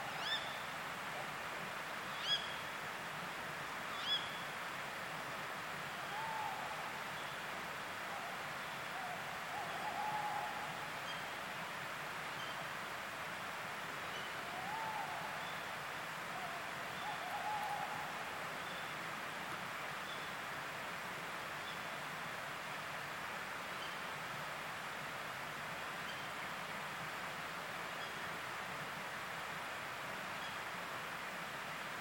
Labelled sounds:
Tawny Owl (Strix aluco)